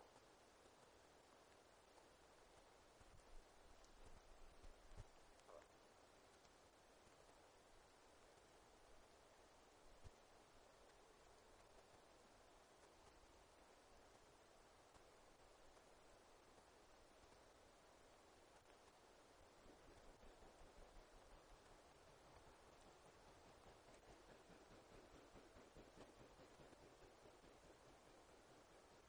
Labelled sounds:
Northern Raven (Corvus corax)
- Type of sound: call